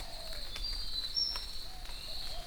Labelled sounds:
Yellow-bellied Warbler (Abroscopus superciliaris)
- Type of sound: song
- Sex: male
- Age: adult
- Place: Protection forest, first point count on forest edge, Laos university demostration forest, Vientiane Prefecture, Laos
- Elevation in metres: 240
- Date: 2018-11-05 07:30
- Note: Male heard on forest edge inside the bamboo. This species seems to be abundant within this forest, my census gave me an estimate of maybe 10 or more singing males. I saw a couple of times breeding pairs, but the breeding season of the species has been reported between February and August? (Robson 2008)